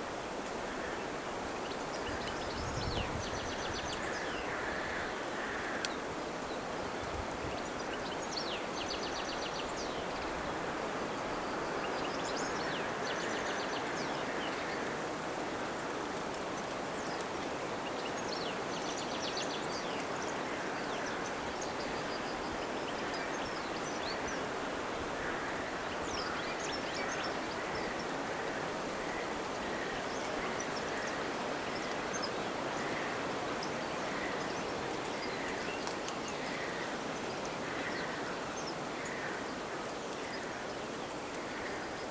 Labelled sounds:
European Goldfinch (Carduelis carduelis)
- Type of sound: song